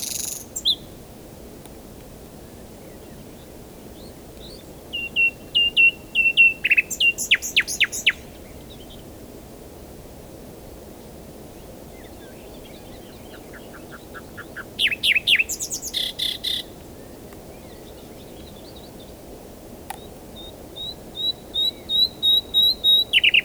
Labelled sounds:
Common Nightingale (Luscinia megarhynchos)
- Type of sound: song